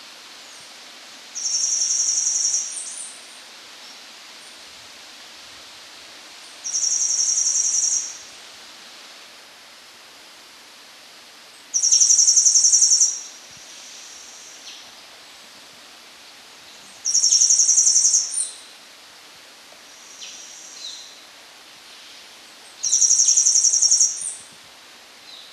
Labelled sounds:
Temminck's Seedeater (Sporophila falcirostris)
- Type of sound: song